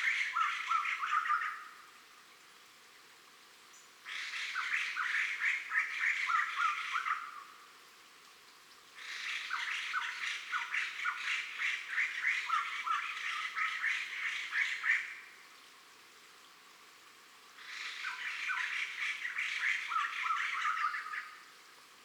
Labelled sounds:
White-crested Laughingthrush (Garrulax leucolophus)
- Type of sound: call